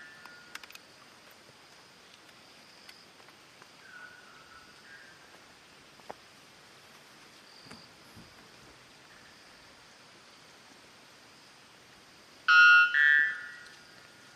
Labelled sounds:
White Bellbird (Procnias albus)
- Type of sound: song